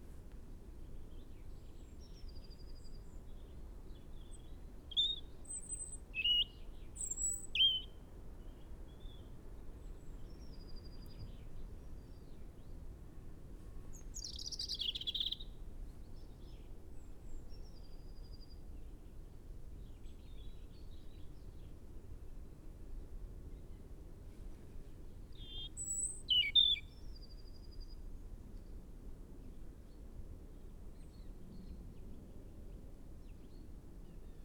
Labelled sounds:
European Robin (Erithacus rubecula)
- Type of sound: song